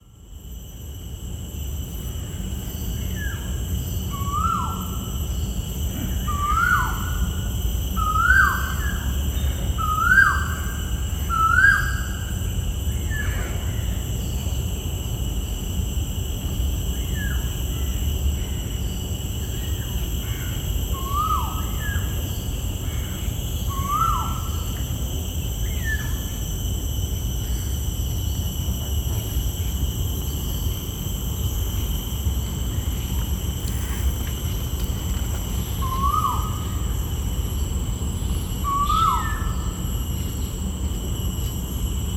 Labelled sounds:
Asian Koel (Eudynamys scolopaceus)
- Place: Pasir Ris Park, Singapore
- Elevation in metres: 10
- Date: 2020-11-11 08:00